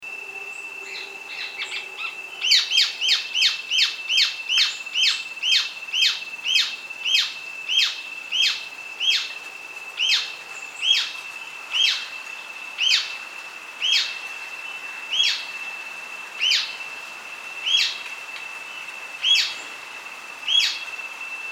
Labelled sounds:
Rufous-tailed Jacamar (Galbula ruficauda)
- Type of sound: song
- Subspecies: melanogenia
- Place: La Selva biological station, Heredia, Costa Rica
- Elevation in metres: 60
- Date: 2019-01-31